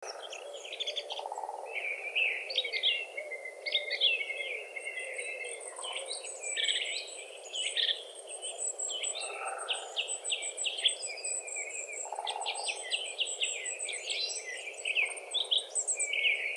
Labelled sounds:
Goldcrest (Regulus regulus)
- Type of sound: call
- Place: Siebentischwald, Augsburg, Bavarian Swabia, Bavaria -rewe.tassi 1, Germany
- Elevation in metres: 500
- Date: 2016-03-20 06:30
- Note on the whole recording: "contact call" -- in mixed forest -- sound was trapped -(habi-2-IN)